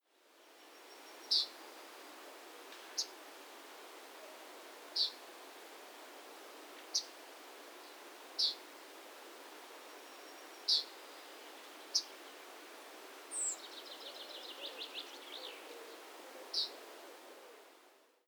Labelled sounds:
Yellowhammer (Emberiza citrinella)
- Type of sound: call
- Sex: male
- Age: adult
- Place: ROD Browarnik (near Tychy), Tychy, śląskie, Poland
- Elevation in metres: 260
- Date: 2020-05-22 19:20